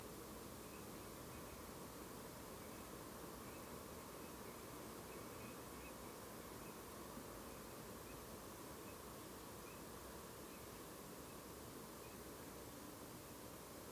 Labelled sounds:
Eurasian Teal (Anas crecca)
- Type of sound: flight call
- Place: Amersfoort, Graaf Janlaan, Utrecht, Netherlands
- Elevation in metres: 10
- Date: 2019-04-15 22:43